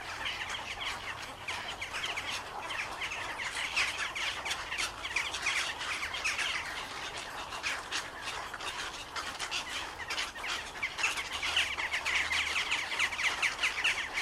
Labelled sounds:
Western Cattle Egret (Bubulcus ibis)
- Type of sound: call